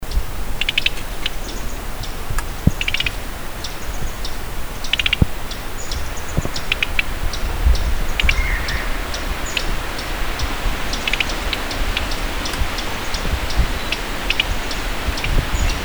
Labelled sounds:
Golden Bush Robin (Tarsiger chrysaeus)
- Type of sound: call
- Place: Trongsa, Trongsa, Bhutan
- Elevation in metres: 2200
- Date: 2019-01-20 06:30
- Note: Bird seen at their winter grounds